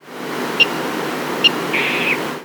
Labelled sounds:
Water Rail (Rallus aquaticus)
- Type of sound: call, nocturnal flight call
- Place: Nävekvarn, Nyköping Municipality, Södermanlands län, Sweden
- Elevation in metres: 40
- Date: 2022-04-19 01:41